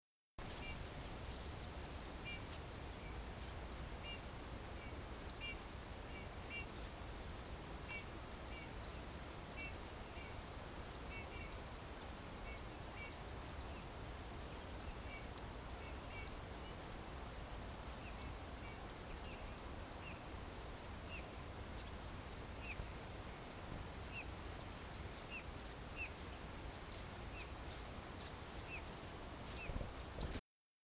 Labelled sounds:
Eurasian Bullfinch (Pyrrhula pyrrhula)
- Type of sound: call
- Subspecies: pyrrhula
- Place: Rottenburg-Oberndorf, Baden-Württemberg, Germany
- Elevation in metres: 400
- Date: 2011-02-25 10:00
- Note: needs full volume! poorest quality but comparison between NE Russian birds with their ´trumpeting´ call (0-15 sec) and ´normal´ calling European birds (15-30 sec) possible